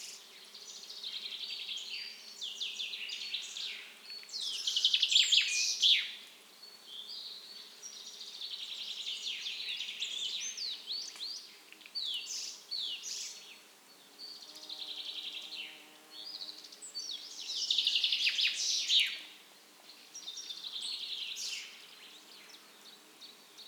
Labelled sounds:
Common Chaffinch (Fringilla coelebs)
- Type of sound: song